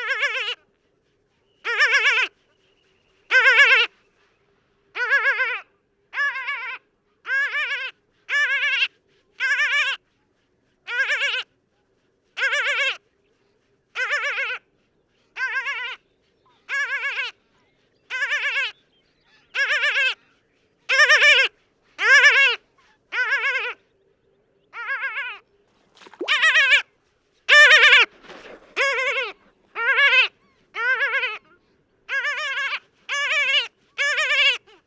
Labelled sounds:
Pomarine Jaeger (Stercorarius pomarinus)
- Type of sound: alarm call